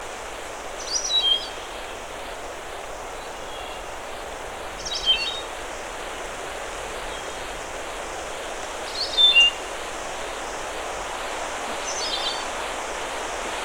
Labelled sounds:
Russet Nightingale-Thrush (Catharus occidentalis)
- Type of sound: ID certainty 100%. (Archiv. tape 101 side B track 32 seq. A)